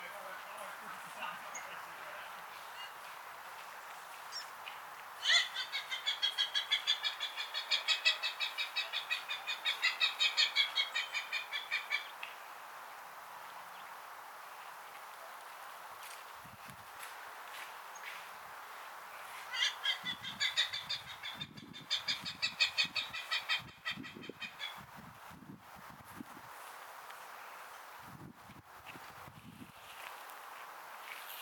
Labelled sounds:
Cooper's Hawk (Accipiter cooperii)
- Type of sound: alarm call
- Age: adult
- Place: Swan Lake, Victoria, Vancouver Island, BC, Canada
- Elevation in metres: 10
- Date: 2021-12-20 16:00
- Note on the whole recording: Natural vocalizations from single individual in low trees in woods on southern edge of Swan Lake Nature Sanctuary. Clear skies and sunny, temperatures about +1 centigrade